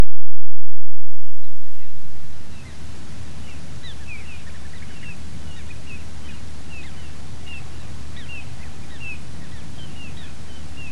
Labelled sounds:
Ruddy Turnstone (Arenaria interpres)
- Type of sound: nocturnal flight call
- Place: Tory Island, County Donegal, County Donegal, Ireland
- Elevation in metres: 10
- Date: 2021-09-04 03:00